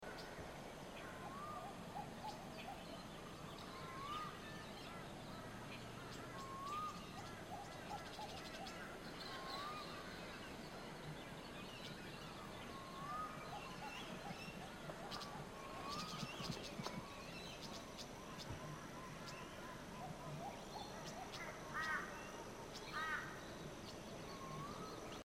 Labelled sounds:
Tawny Grassbird (Cincloramphus timoriensis)
- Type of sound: call
- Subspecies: alisteri
- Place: Mudgeeraba, Gold Coast City, Queensland, Australia
- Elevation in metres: 10
- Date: 2016-12-27 07:00
- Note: A bird calling from thick grass